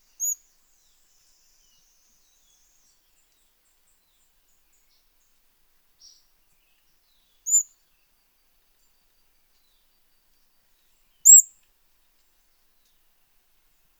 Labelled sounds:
Scarlet-breasted Fruiteater (Pipreola frontalis)
- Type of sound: call